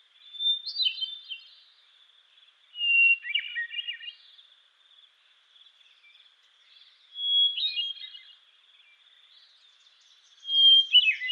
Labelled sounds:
Hermit Thrush (Catharus guttatus)